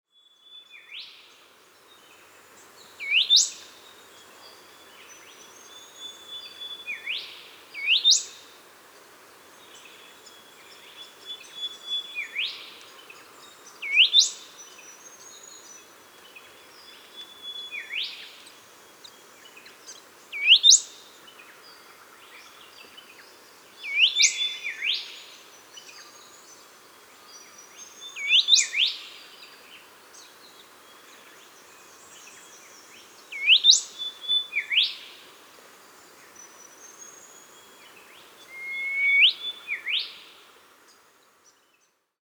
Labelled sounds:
Australian Golden Whistler (Pachycephala pectoralis)
- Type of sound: call
- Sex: female
- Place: Forth, Devonport City Council, Tasmania, Australia
- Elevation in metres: 50
- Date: 2019-08-18 9:00